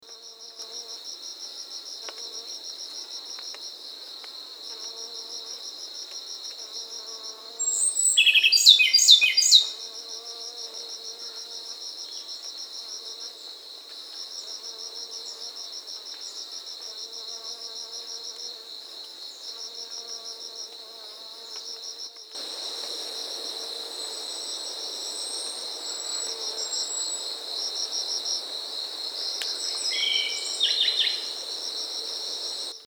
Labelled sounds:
Okinawa Robin (Larvivora namiyei)
- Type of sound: song
- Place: Kunigami, Okinawa Prefecture, Japan
- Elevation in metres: 50
- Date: 2013-06-14 07:35